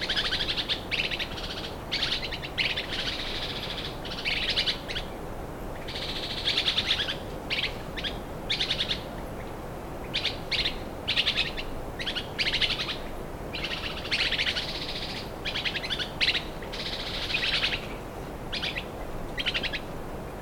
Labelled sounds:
Western Fire-eye (Pyriglena maura)